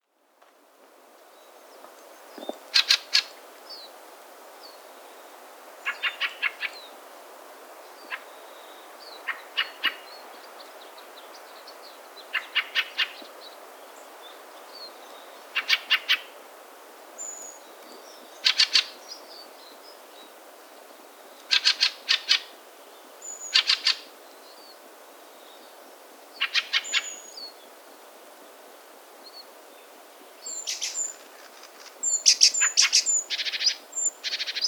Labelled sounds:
Fieldfare (Turdus pilaris)
- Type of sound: call
- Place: Ruotila, Kouvola, Kymenlaakso, Finland
- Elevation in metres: 40
- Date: 2017-05-12 17:12